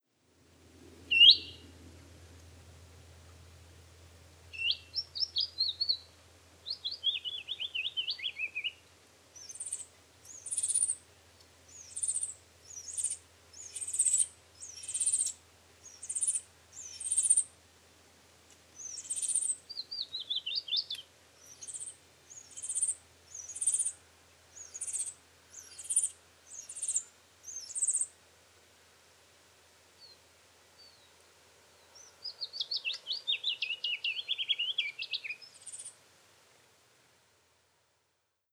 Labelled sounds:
Willow Warbler (Phylloscopus trochilus)
- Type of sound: call, subsong
- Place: Kåddis, Umeå, Västerbottens län, Sweden
- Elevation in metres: 60
- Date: 2022-08-09 06:00